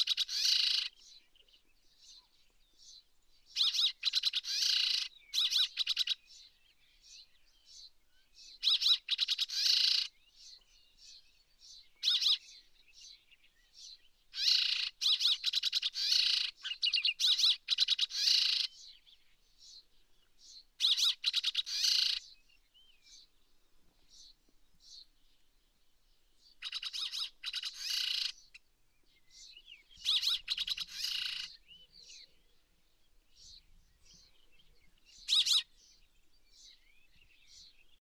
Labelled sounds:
Rock Sparrow (Petronia petronia)
- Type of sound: song